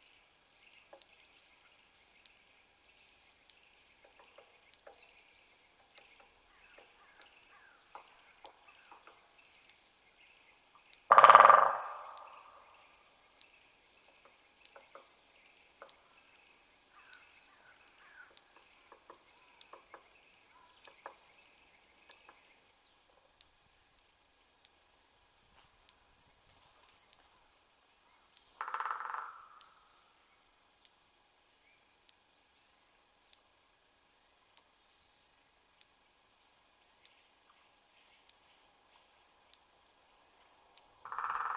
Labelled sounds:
Great Spotted Woodpecker (Dendrocopos major)